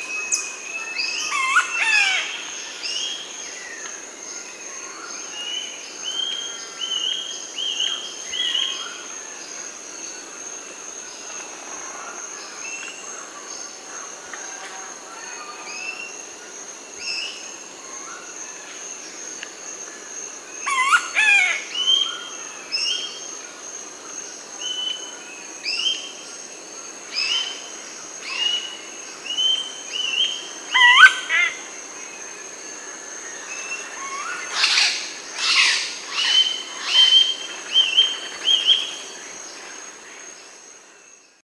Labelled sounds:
Black-bellied Cuckoo (Piaya melanogaster)
- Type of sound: call